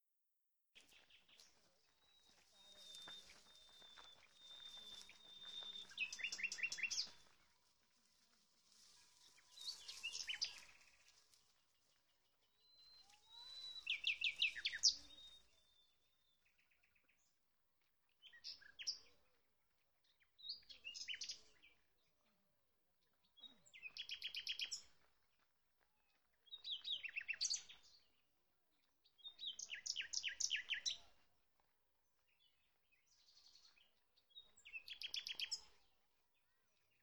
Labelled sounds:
Common Nightingale (Luscinia megarhynchos)
- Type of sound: song
- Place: Área Metropolitana de Sevilla (near Coria del Río), Sevilla, Andalucía, Spain
- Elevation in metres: 5
- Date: 2015-04-29 20:30